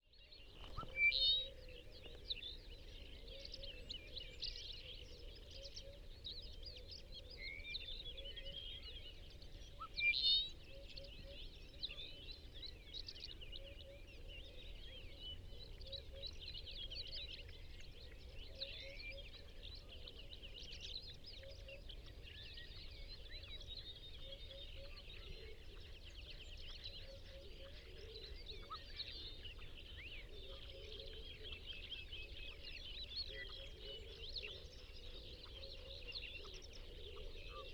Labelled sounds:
Dupont's Lark (Chersophilus duponti)
- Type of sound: call
- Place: Páramos del Duratón (near Burgomillodo), Segovia, Castilla y León, Spain
- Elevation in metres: 1000
- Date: 2022-05-06 07:00